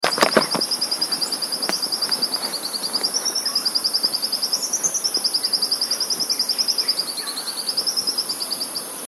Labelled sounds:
Blue-headed Sunbird (Cyanomitra alinae)
- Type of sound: song
- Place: Ruhija, Bwindi Impenetrable Forest, Kisoro, Western Region, Uganda
- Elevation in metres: 2400
- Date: 2014-01-20